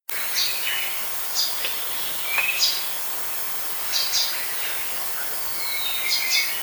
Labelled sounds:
Moreau's Sunbird (Cinnyris moreaui)
- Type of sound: call
- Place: Ndundulu, Udzungwa Mts, Iringa Region, Tanzania
- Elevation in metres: 1720
- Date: 1991-08-02 06:55